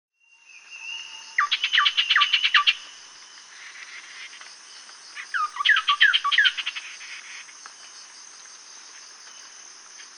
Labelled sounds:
Bold-striped Tit-Babbler (Mixornis bornensis)
- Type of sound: call, song
- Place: Deremakot forest reserve, Sabah, Borneo, Malaysia
- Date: 2017-02-07 07:00